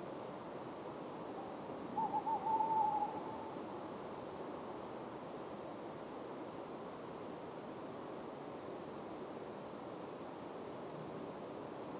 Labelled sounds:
Tawny Owl (Strix aluco)
- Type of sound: song